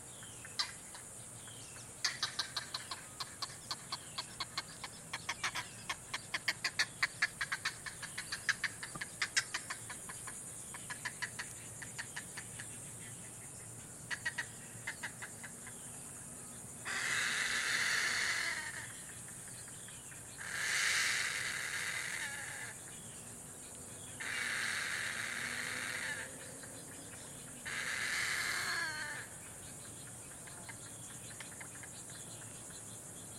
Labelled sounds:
Green Heron (Butorides virescens)